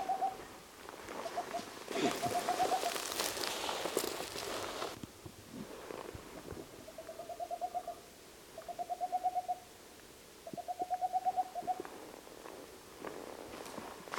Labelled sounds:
Boreal Owl (Aegolius funereus)
- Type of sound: song